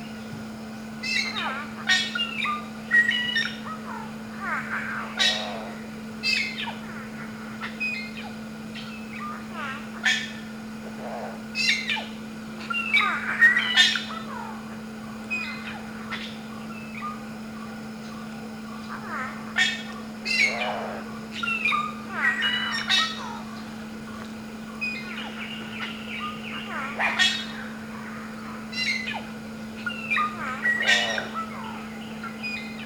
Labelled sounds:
Splendid Starling (Lamprotornis splendidus)
- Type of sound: song